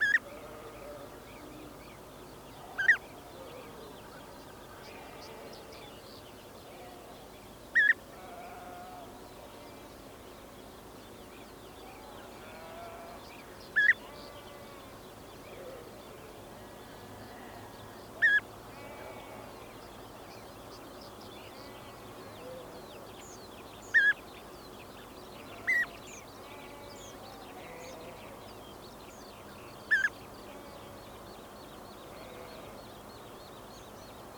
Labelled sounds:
European Bee-eater (Merops apiaster)
- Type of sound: call